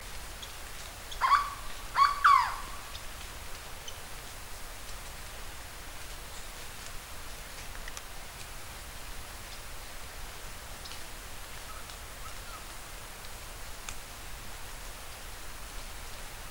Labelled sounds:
Hooded Berryeater (Carpornis cucullata)